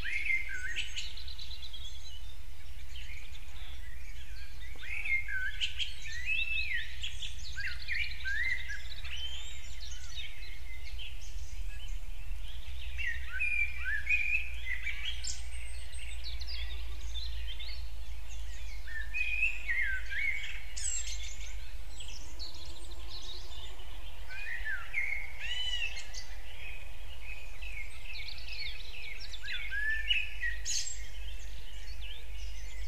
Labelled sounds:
Common Blackbird (Turdus merula)
- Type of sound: song